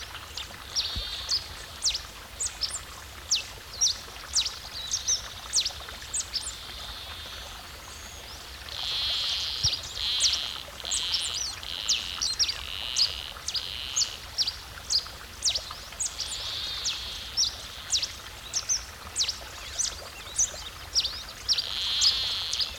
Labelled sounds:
Tucuman Mountain Finch (Poospiza baeri)
- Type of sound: song